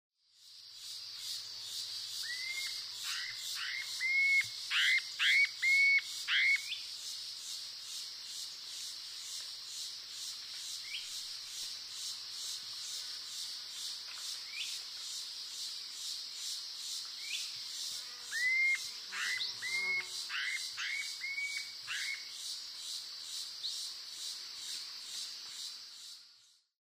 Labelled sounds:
Bronzy Jacamar (Galbula leucogastra)